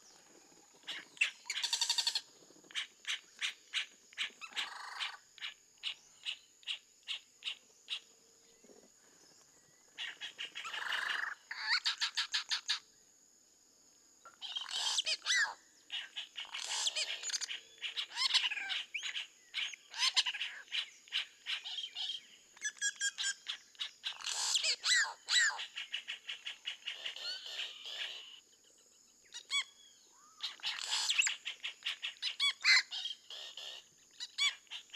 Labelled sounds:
Yellow-rumped Cacique (Cacicus cela)